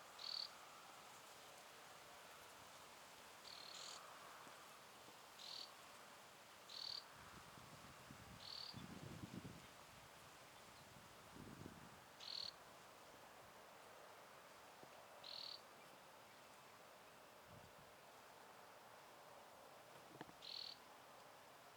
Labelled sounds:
Graceful Prinia (Prinia gracilis)
- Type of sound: call